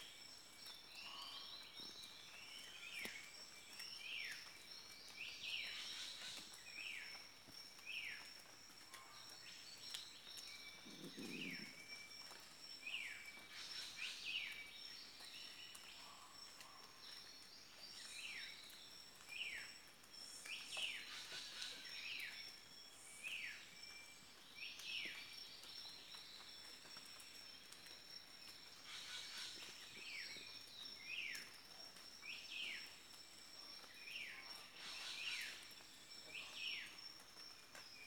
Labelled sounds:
Black-faced Monarch (Monarcha melanopsis)
- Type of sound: call